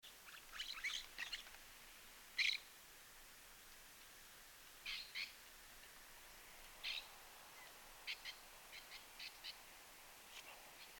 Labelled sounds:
Maroon-bellied Parakeet (Pyrrhura frontalis)
- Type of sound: flight call
- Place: Parna Caparaó, Alto Caparaó, Minas Gerais, Brazil
- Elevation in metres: 1940
- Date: 2013-08-02 17:00
- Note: Small flock (8 indiv.) flying. The record was carried when perched in dry tree quickly in the valley across the road ( Cachoeira da Farofa)